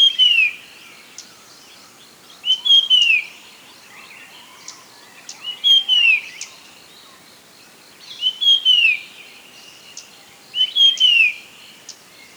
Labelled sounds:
Puff-throated Babbler (Pellorneum ruficeps)
- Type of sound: song